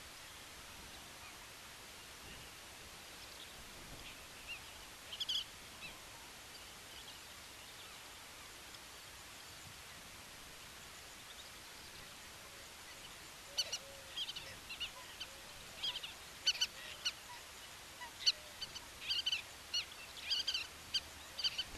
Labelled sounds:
Collared Pratincole (Glareola pratincola)